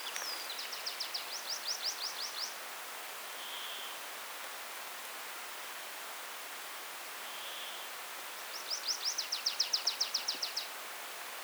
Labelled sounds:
Tree Pipit (Anthus trivialis)
- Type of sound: song